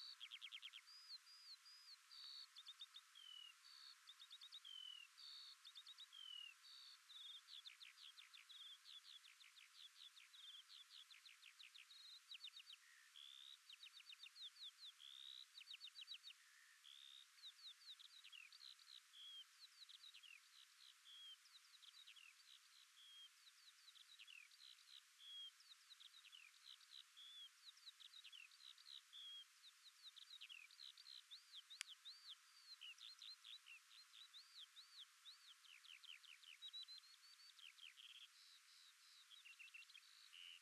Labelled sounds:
Eurasian Skylark (Alauda arvensis)
- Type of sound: song